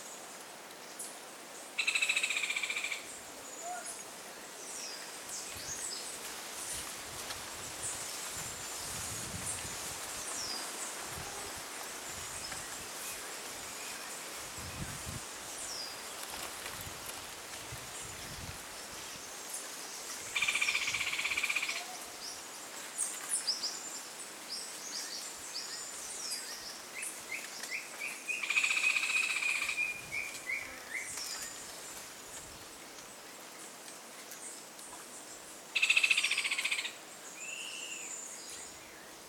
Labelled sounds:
Red-crowned Woodpecker (Melanerpes rubricapillus)
- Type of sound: call